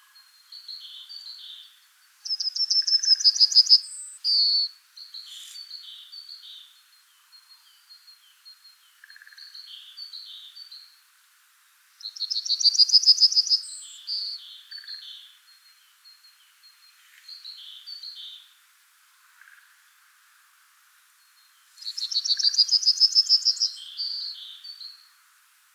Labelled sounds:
Yellowhammer (Emberiza citrinella)
- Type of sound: song